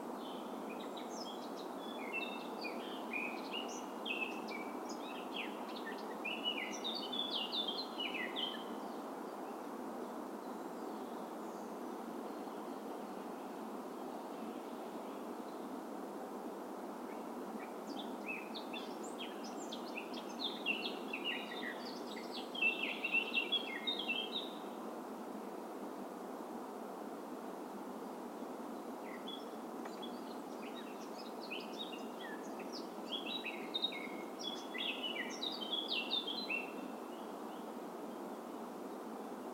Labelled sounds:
Eurasian Blackcap (Sylvia atricapilla)
- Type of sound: song